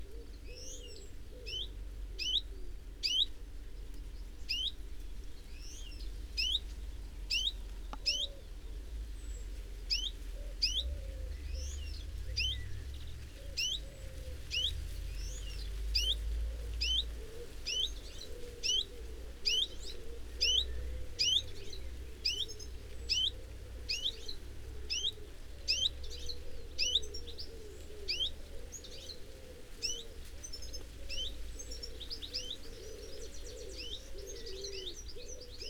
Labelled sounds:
Common Chiffchaff (Phylloscopus collybita)
- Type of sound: call
- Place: Ryedale District (near Helperthorpe), North Yorkshire, England, United Kingdom
- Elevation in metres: 80
- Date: 2017-07-05 06:33
- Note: Chiffchaff calls ... not filtered ... parabolic ... background noise ... recorded close to nest site